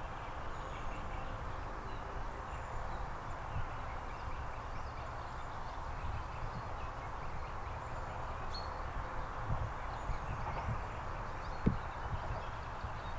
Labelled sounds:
Common Chaffinch (Fringilla coelebs)
- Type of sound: alarm call